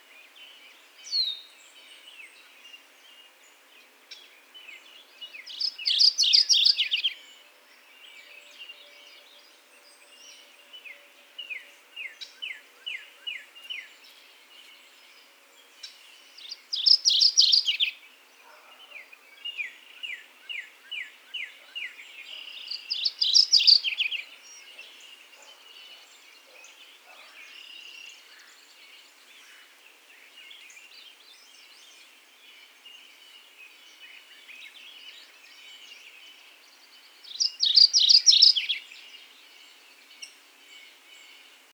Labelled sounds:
Mourning Warbler (Geothlypis philadelphia)
- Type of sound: song